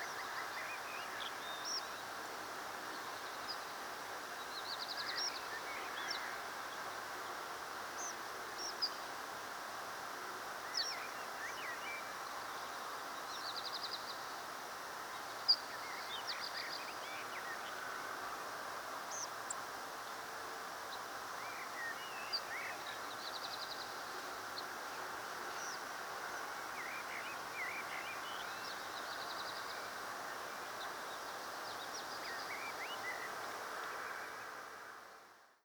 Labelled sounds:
Tree Pipit (Anthus trivialis)
- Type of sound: nocturnal flight call